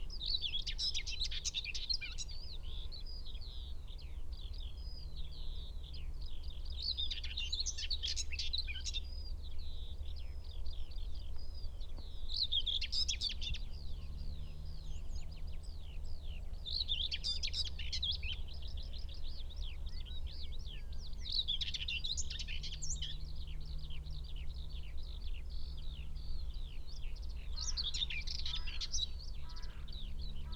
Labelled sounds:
Common Whitethroat (Curruca communis)
- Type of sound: song